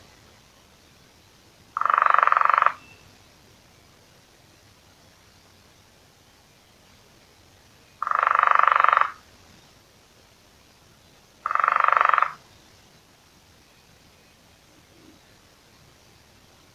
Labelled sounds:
Lesser Spotted Woodpecker (Dryobates minor)
- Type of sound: drumming